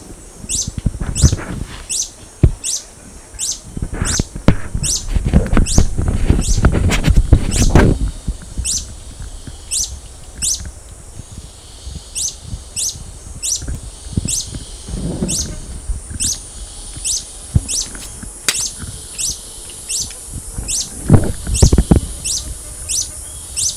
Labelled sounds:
Long-billed Hermit (Phaethornis longirostris)
- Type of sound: song